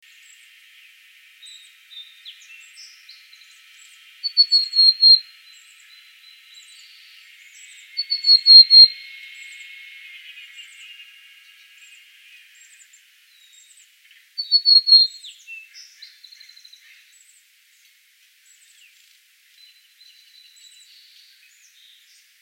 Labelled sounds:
Black-capped Chickadee (Poecile atricapillus)
- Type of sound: song
- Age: adult
- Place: 2310 North Wygant Street, North Portland, Multnomah County, Oregon, United States
- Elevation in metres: 60
- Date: 2020-06-19 09:24